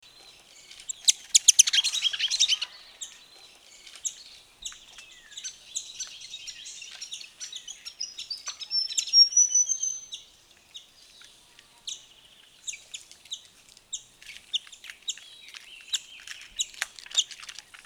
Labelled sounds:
Strong-billed Honeyeater (Melithreptus validirostris)
- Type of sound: call
- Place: Sainty's Creek, Bruny Island, Tasmania, Australia
- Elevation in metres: 10
- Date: 2016-01-22 09:00
- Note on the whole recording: calls from the same group as in XC328668